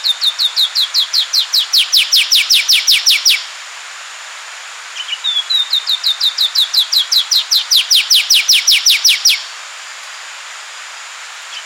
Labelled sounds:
Buff-rumped Warbler (Myiothlypis fulvicauda)
- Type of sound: song